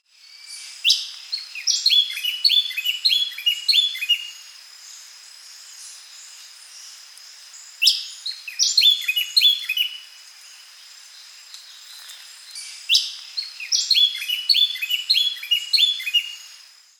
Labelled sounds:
Riverside Wren (Cantorchilus semibadius)
- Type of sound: call, song
- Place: Talari Mountain Lodge, Costa Rica
- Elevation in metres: 850
- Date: 2019-07-22 07:30